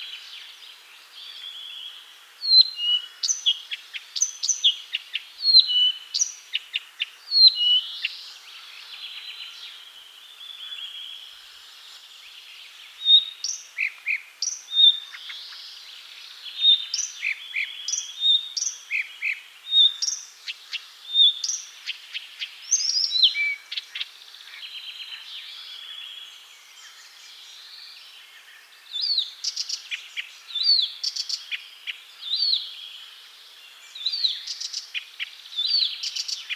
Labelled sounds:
Blyth's Reed Warbler (Acrocephalus dumetorum)
- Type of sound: song